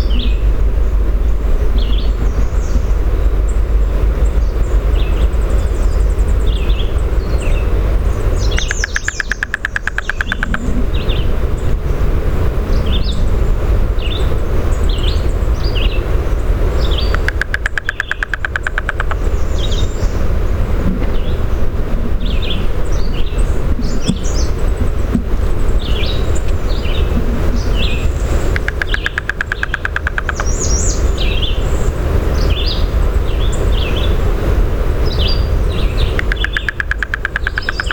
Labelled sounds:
Yellow-billed Cuckoo (Coccyzus americanus)
- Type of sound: call